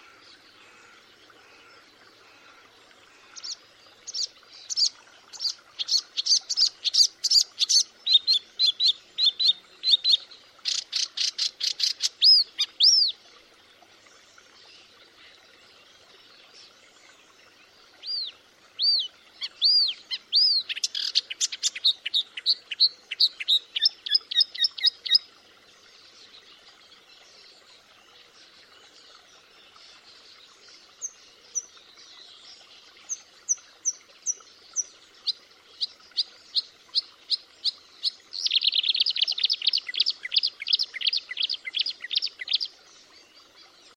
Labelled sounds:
Marsh Warbler (Acrocephalus palustris)
- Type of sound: Song